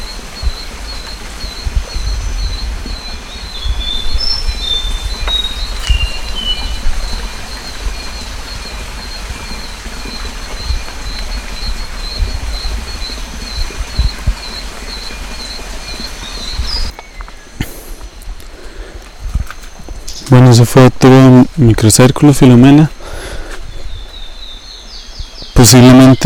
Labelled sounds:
Northern Nightingale-Wren (Microcerculus philomela)